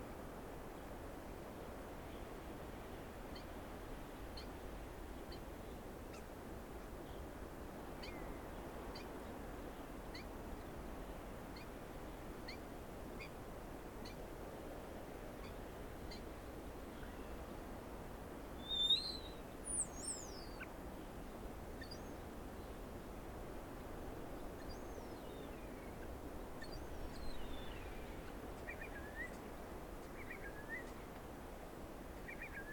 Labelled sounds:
Common Starling (Sturnus vulgaris)